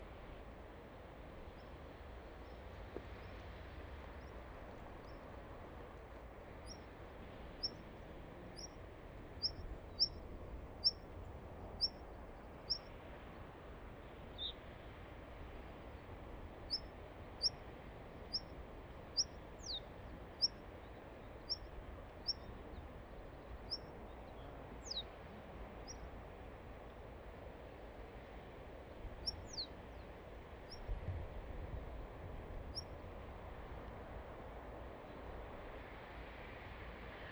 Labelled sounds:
Black Redstart (Phoenicurus ochruros)
- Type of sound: call
- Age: adult
- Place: Kilnsea, East Riding of Yorkshire, England, United Kingdom
- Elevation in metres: 0
- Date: 2021-04-14 15:45
- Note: Calling in next doors garden Noise reduction used